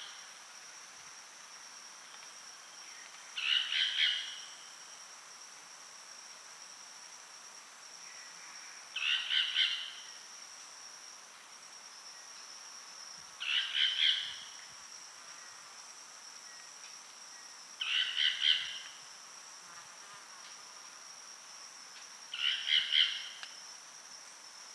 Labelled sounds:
Pernambuco Foliage-gleaner (Automolus lammi)
- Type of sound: song